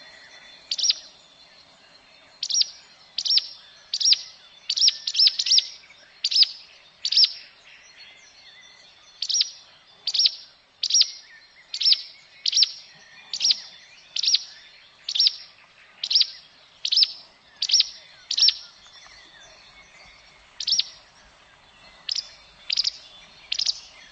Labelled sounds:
Marsh Warbler (Acrocephalus palustris)
- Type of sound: song